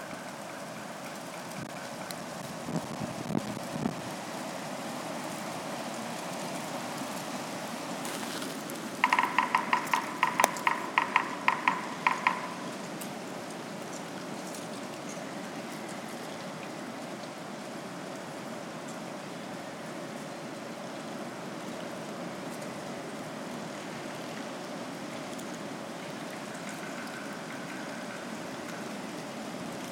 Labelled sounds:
Yellow-bellied Sapsucker (Sphyrapicus varius)
- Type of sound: drumming